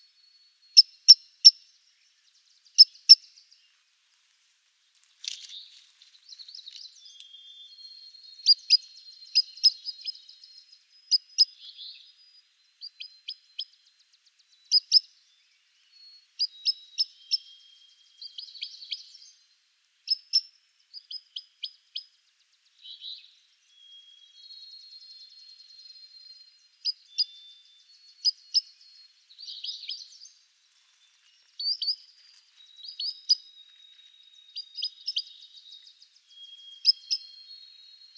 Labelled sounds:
Solitary Sandpiper (Tringa solitaria)
- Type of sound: call